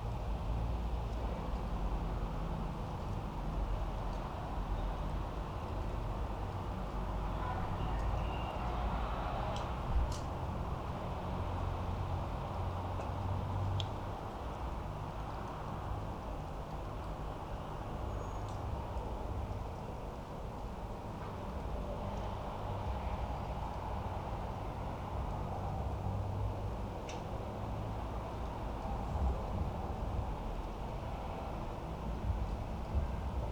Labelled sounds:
Tawny Owl (Strix aluco)
- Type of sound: song